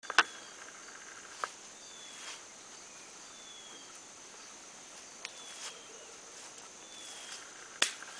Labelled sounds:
Unicolored Antwren (Myrmotherula unicolor)
- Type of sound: song
- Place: Bairro do Guaraú, Peruíbe-SP, Brazil
- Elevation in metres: 0
- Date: 2008-01-03 10:55